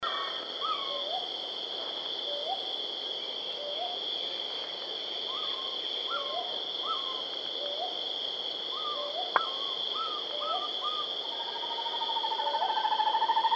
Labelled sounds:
Asian Barred Owlet (Glaucidium cuculoides)
- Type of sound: song
- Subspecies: deignani
- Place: Cát Tiên National Park, Tân Phú, Dong Nai, Vietnam
- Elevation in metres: 140
- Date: 2014-03-14 05:22